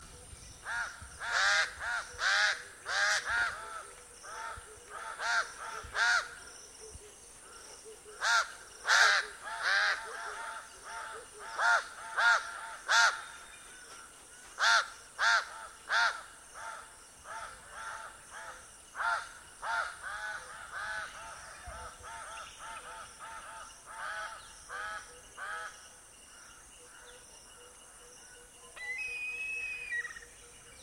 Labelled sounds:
Pied Crow (Corvus albus)
- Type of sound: call
- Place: Cosrou, Dabou, Lagunes, Ivory Coast
- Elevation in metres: 80
- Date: 2015-12-11 16:30
- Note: Several birds calling as they flew around a pair of Yellow-billed kites (not impressed)